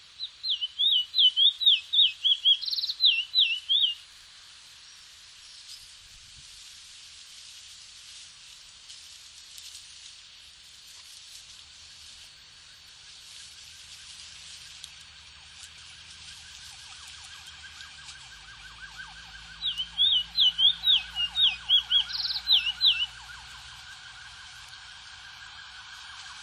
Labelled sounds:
Chestnut-bellied Seed Finch (Sporophila angolensis)
- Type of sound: song